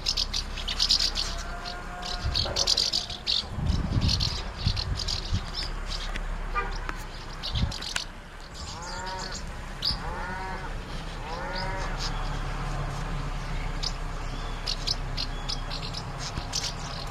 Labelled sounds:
Common House Martin (Delichon urbicum)
- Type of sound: call